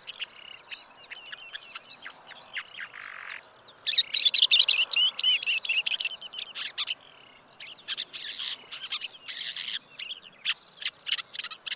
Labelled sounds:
Woodchat Shrike (Lanius senator)
- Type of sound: song